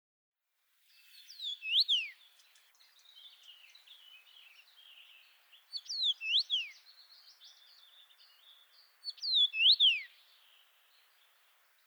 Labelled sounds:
Common Rosefinch (Carpodacus erythrinus)
- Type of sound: song
- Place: Rotlia Stange, County of Hedmark, Norway
- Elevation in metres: 150
- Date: 2016-05-25 10:14